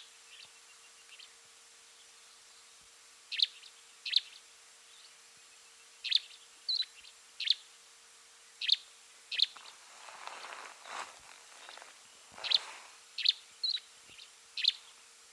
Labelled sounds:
American Grey Flycatcher (Empidonax wrightii)